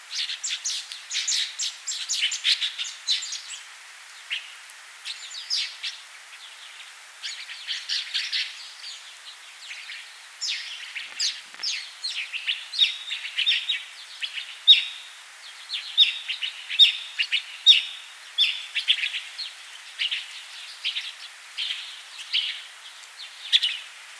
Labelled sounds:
Grey-crowned Rosy Finch (Leucosticte tephrocotis)
- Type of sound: call